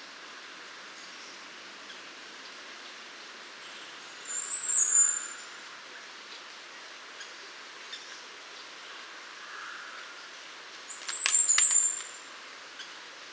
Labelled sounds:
Yellow-breasted Warbler (Phylloscopus montis)
- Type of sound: song